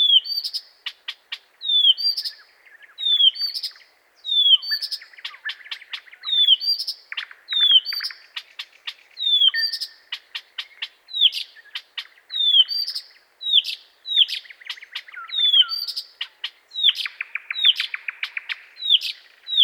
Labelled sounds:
Blyth's Reed Warbler (Acrocephalus dumetorum)
- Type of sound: song